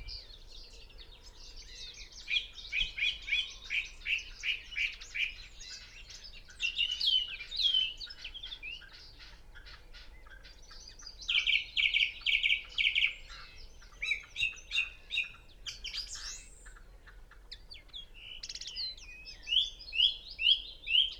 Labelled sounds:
Song Thrush (Turdus philomelos)
- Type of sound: song